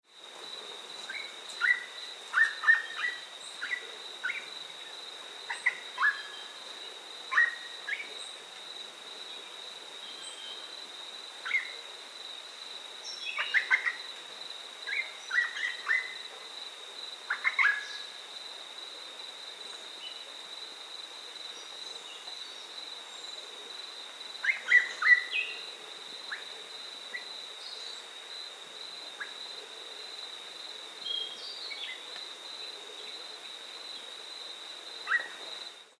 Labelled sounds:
Russet-backed Oropendola (Psarocolius angustifrons)
- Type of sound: call
- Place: RNA Arrierito Antioqueño, Anorí, Antioquia, Colombia
- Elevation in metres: 1300
- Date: 2017-01-23 07:00